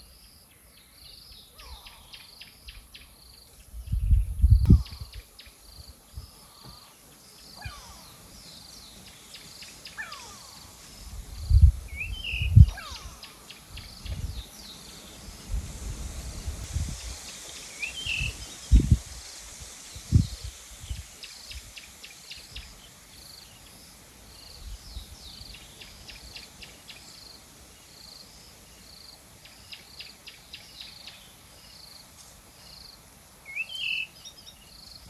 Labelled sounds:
Kurrichane Thrush (Turdus libonyana)
- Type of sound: song